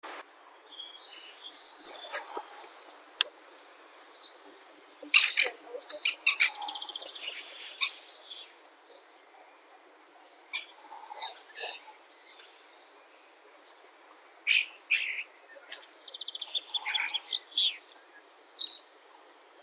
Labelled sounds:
Common Starling (Sturnus vulgaris)
- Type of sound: call, flight call
- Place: Bobingen / Schwettinger -in Bayern, Germany
- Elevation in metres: 516
- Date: 2018-05-13